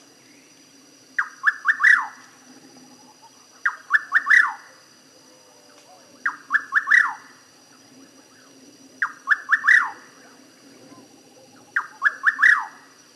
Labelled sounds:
Rufous Nightjar (Antrostomus rufus)
- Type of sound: song